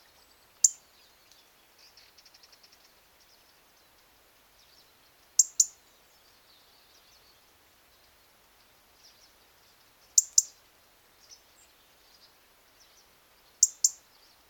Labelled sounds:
European Robin (Erithacus rubecula)
- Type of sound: call